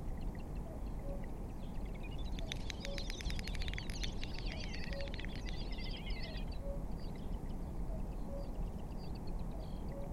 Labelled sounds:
Great Snipe (Gallinago media)